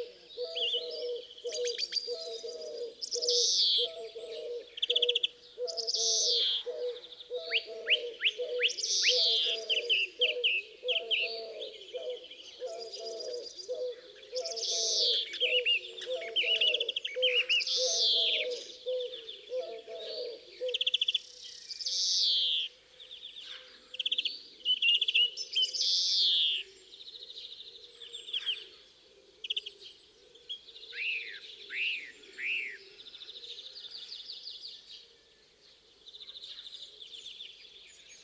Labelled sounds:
European Greenfinch (Chloris chloris)